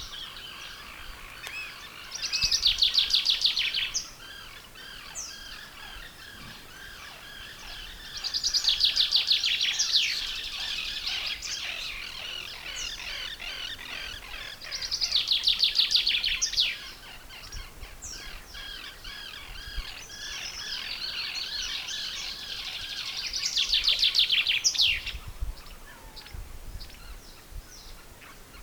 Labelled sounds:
Common Chaffinch (Fringilla coelebs)
- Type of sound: song